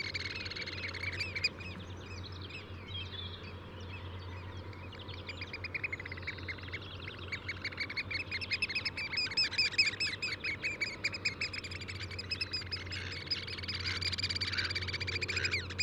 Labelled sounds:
Eurasian Oystercatcher (Haematopus ostralegus)